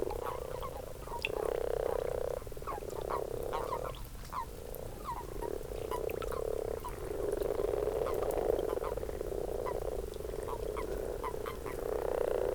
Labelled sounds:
Common Frog (Rana temporaria)
- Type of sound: advertisement call